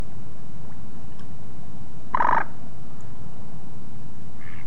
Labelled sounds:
Common Moorhen (Gallinula chloropus)
- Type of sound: call
- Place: Ireland (near Cobh), Cork, County Cork, Ireland
- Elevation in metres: 30
- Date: 2021-03-15 3:00